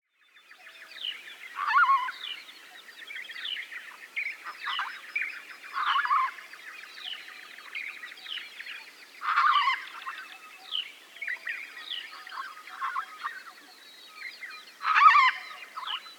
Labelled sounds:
Major Mitchell's Cockatoo (Lophochroa leadbeateri)
- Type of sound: call
- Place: White Cliffs, Central Darling Shire Council, New South Wales, Australia
- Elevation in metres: 160
- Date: 2019-08-25 08:00